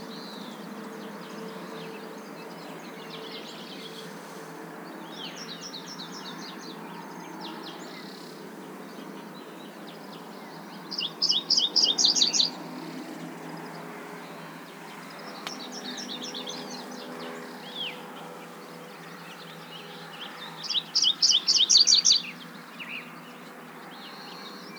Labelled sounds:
MacGillivray's Warbler (Geothlypis tolmiei)
- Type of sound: song